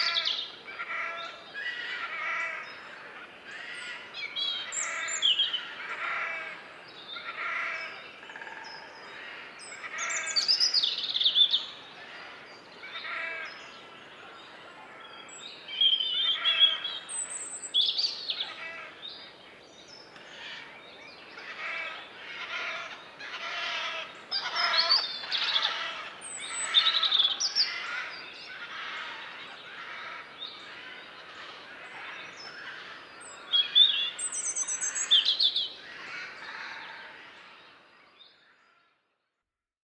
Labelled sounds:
Eurasian Jay (Garrulus glandarius)
- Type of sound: call